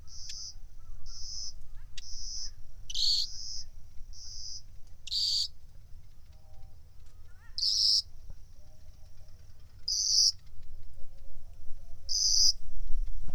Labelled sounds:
Baikal Bush Warbler (Locustella davidi)
- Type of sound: song
- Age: adult
- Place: Sreenagar Upazila (near Kabutorkhola), Munshiganj District, Dhaka Division, Bangladesh
- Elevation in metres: 0
- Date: 2024-01-20 08:00
- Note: First three strophes are from playback of Baikal Bush warbler song with bird in question calling 'tak, tak' then singing first strophe. Playback stopped after two more strophes and remainder of strophes by the bird. These are looser and lower toned to start off but tighten and rise in tone for the last two strophes. The bird gave five strophes then stopped. It seemed only to sing in response to playback